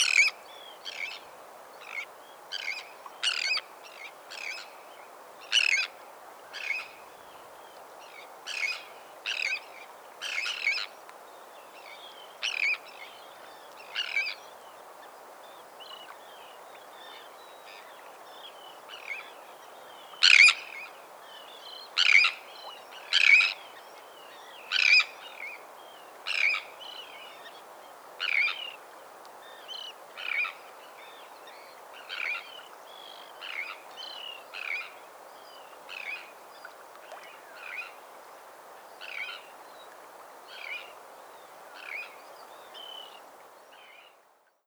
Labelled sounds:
Sandwich Tern (Thalasseus sandvicensis)
- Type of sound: flight call